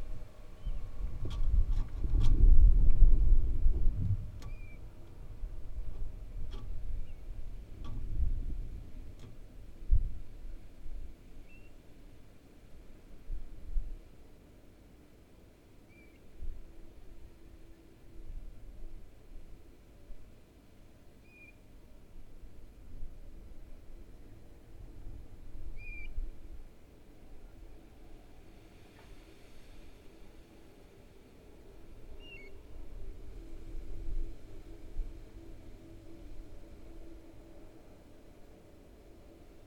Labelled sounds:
European Golden Plover (Pluvialis apricaria)
- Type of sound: flight call